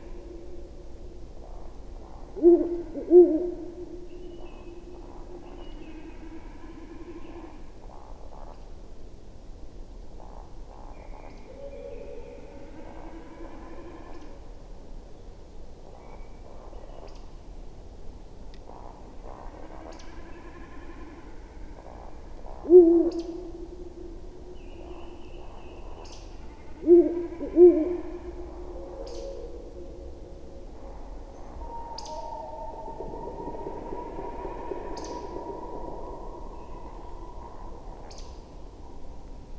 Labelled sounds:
Ural Owl (Strix uralensis)
- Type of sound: song